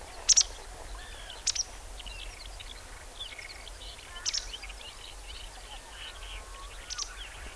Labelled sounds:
White Wagtail (Motacilla alba)
- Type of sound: flight call
- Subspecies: baicalensis
- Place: Telmen Nuur, Mongolia
- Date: 2013-05-25